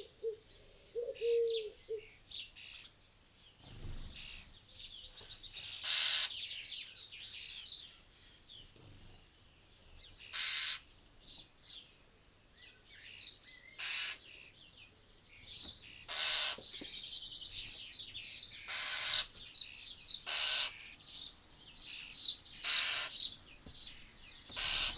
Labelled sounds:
House Sparrow (Passer domesticus)
- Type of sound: call